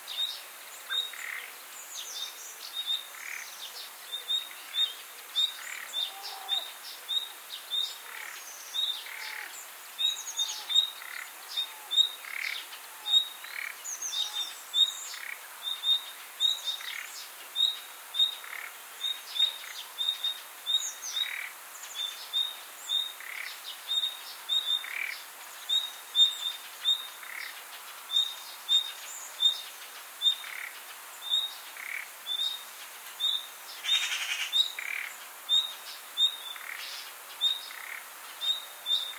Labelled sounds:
Common Nightingale (Luscinia megarhynchos)
- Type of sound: call